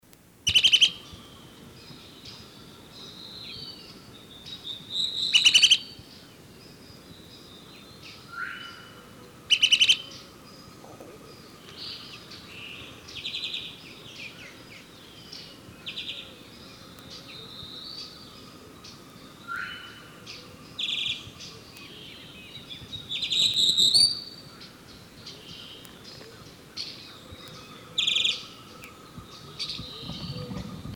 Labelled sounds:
Thick-billed Euphonia (Euphonia laniirostris)
- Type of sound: song
- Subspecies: hypoxantha
- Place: Loja: Tambo Negro 10 km E Macará, Ecuador
- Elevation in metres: 650
- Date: 1991-02-04 09:10